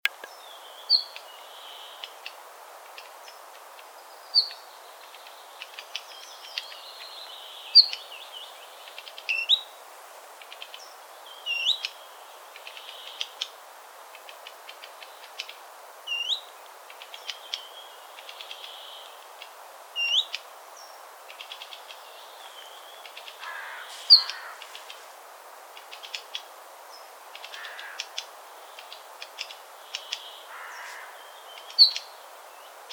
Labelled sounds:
Bluethroat (Luscinia svecica)
- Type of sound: alarm call, call
- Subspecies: svecica
- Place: Sorsele, Västerbottens län, Sweden
- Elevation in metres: 600
- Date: 2015-07-08 19:00